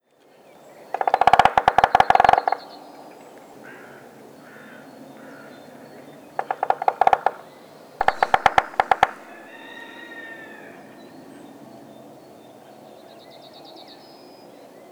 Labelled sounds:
White-backed Woodpecker (Dendrocopos leucotos)
- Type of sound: drumming
- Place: Uusimaa, Finland
- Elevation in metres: 10
- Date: 2023-01-01 08:00